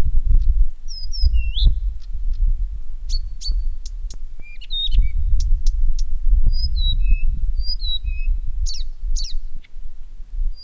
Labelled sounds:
Blyth's Reed Warbler (Acrocephalus dumetorum)
- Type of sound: song